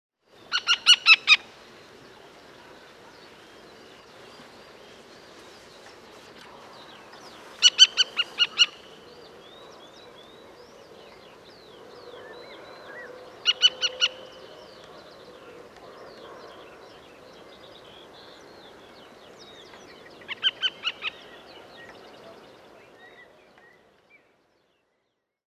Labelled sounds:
Western Marsh Harrier (Circus aeruginosus)
- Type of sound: alarm call, flight call
- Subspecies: aeruginosus
- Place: Gmina Baranów (near Baranów), powiat grodziski, Mazowieckie, Poland
- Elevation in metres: 90
- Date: 2022-06-28 20:00